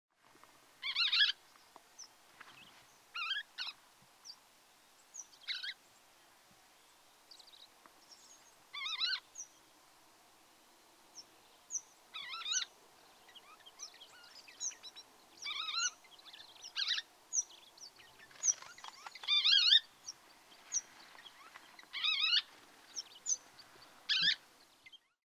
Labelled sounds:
Cape Bunting (Emberiza capensis)
- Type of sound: call
- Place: Eierkop area, R355, Western Cape, South Africa
- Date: 2017-09-18 08:30